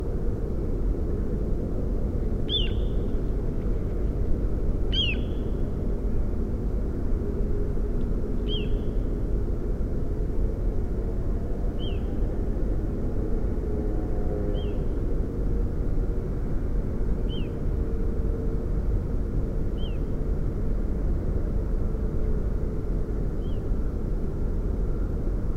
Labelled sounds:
Little Ringed Plover (Charadrius dubius)
- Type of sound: nocturnal flight call
- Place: Bremerhaven, Bremen, Germany
- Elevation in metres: 10
- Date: 2023-05-13 01:30